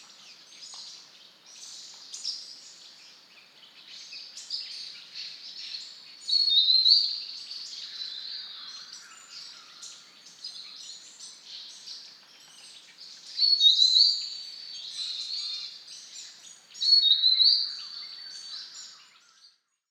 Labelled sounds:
Grey-headed Canary-flycatcher (Culicicapa ceylonensis)
- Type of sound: song